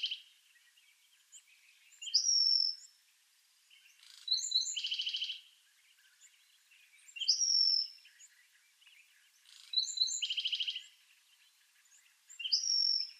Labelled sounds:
Black-throated Sparrow (Amphispiza bilineata)
- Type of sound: dawn song